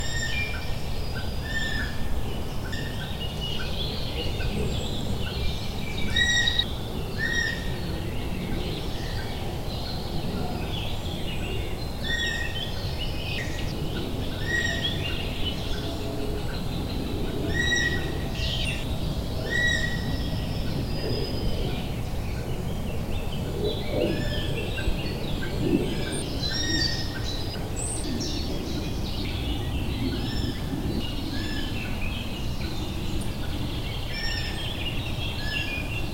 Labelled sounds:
Northern Goshawk (Accipiter gentilis)
- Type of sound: call
- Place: Libavá, Olomouc, Olomoucký kraj, Czech Republic
- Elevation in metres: 380
- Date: 2019-06-04 14:00